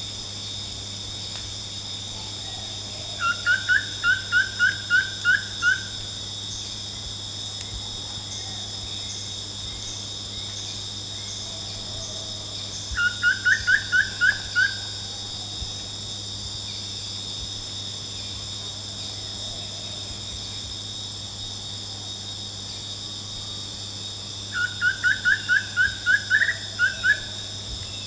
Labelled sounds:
Wing-barred Piprites (Piprites chloris)
- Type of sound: song